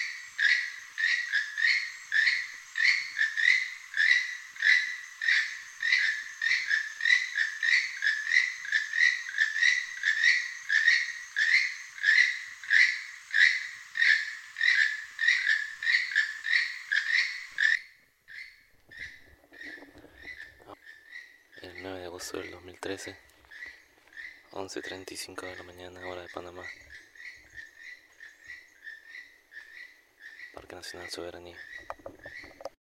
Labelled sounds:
Keel-billed Toucan (Ramphastos sulfuratus)
- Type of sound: song